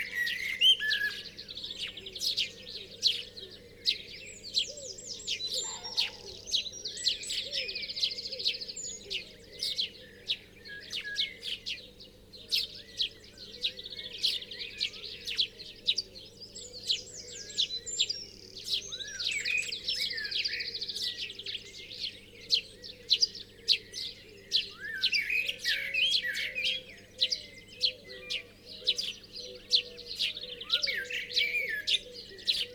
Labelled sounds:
Common Blackbird (Turdus merula)
- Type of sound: song